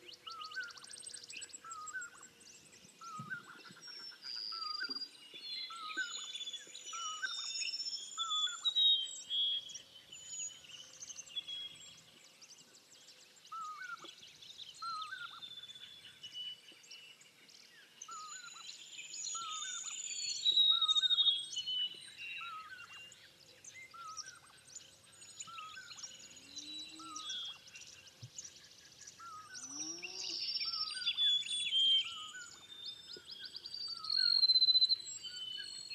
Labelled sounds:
Cassin's Sparrow (Peucaea cassinii)
- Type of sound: song